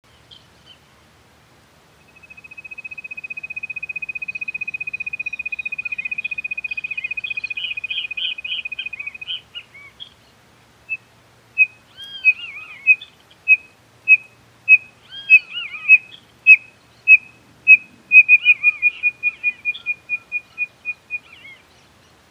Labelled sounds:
Spotted Nothura (Nothura maculosa)
- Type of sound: song
- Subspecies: major
- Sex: female
- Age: adult
- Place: Reserva do Setor Sítio de Recreio Caraíbas-Goiânia, Goiás, Brazil
- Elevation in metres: 750
- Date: 2018-11-12 7:30